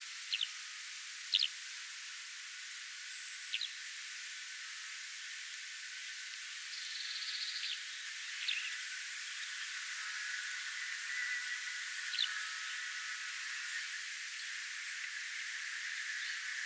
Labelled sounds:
Eurasian Skylark (Alauda arvensis)
- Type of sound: flight call
- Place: Siebentischwald, Augsburg, Bavarian Swabia, Bavaria, Germany
- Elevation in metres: 500
- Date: 2014-10-25 10:00
- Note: --typical calls from birds In migratory flight-- -- In a "River-side-forest area" in mixed forest